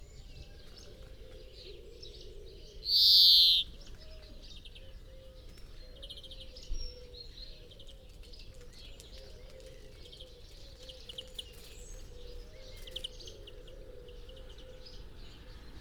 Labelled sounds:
European Greenfinch (Chloris chloris)
- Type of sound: call
- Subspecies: harrisoni
- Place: Ryedale District (near Helperthorpe), North Yorkshire, England, United Kingdom
- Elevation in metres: 80
- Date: 2019-03-24 07:10
- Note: Greenfinch call ... not filtered ... parabolic ... background noise